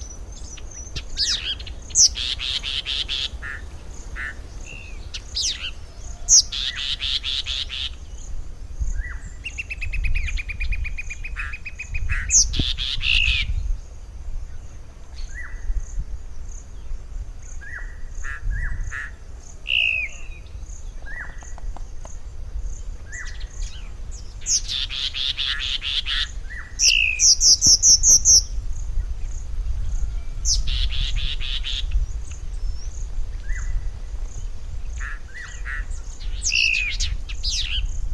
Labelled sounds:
Green-backed Honeybird (Prodotiscus zambesiae)
- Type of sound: call